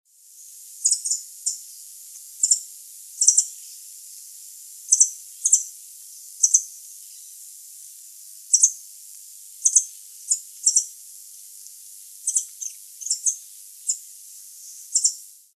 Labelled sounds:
Scimitar-billed Woodcreeper (Drymornis bridgesii)
- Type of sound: call
- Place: Argentina Bajo de Veliz, San Luis, Argentina
- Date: 2007-05-02